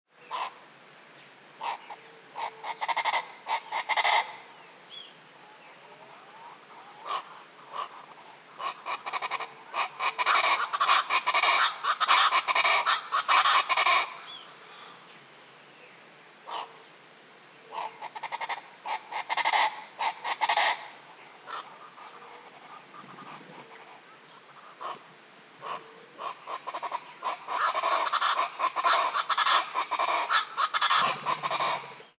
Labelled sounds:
Colombian Chachalaca (Ortalis columbiana)
- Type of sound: song
- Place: Barichara, Santander Department, Colombia
- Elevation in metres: 1000
- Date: 2007-12-06 06:15